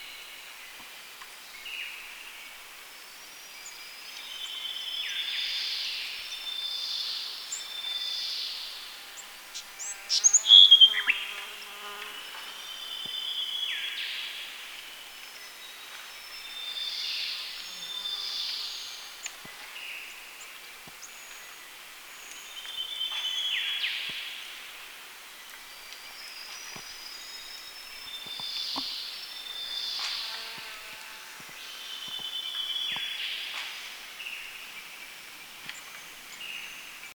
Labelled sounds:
Brown Thornbill (Acanthiza pusilla)
- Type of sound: song